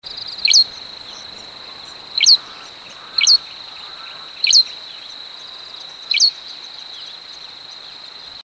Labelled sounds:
Singing Cisticola (Cisticola cantans)
- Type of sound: song
- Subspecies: adamauae
- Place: Njotin agricultural fields 3, Njotin, Cameroon
- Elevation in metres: 2300
- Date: 2012-04-05